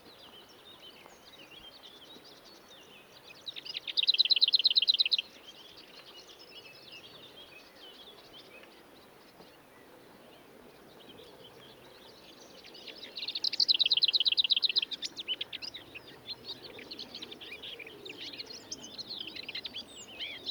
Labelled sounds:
Lesser Whitethroat (Curruca curruca)
- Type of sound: song, subsong
- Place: Spytkowice, pow.wadowicki, woj.małopolskie, Poland
- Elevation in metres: 220
- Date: 2022-05-05 06:30